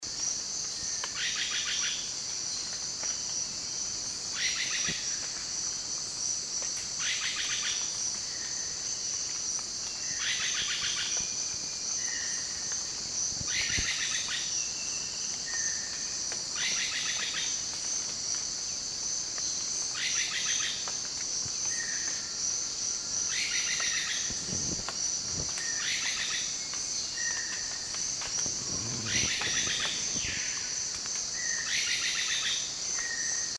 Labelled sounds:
Para Foliage-gleaner (Automolus paraensis)
- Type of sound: song
- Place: Maues, state of Amazonas, Brazil
- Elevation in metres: 100
- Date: 2009-02-23 07:30